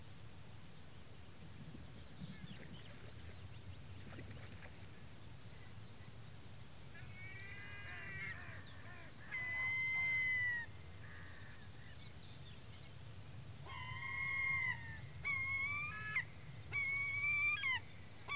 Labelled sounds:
European Herring Gull (Larus argentatus)
- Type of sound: flight call
- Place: Ballyvoge, Cork, County Cork, Ireland
- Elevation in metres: 50
- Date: 2022-05-14 07:30